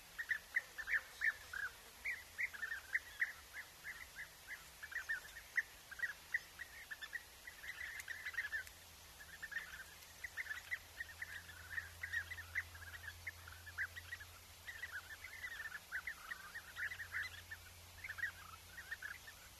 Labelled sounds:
European Bee-eater (Merops apiaster)